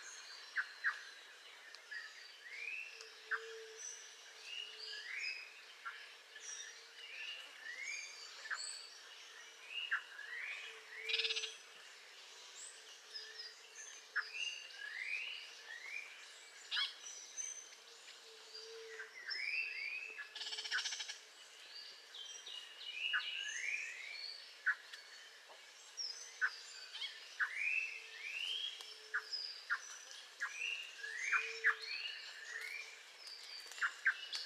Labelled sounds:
Rufous-backed Thrush (Turdus rufopalliatus)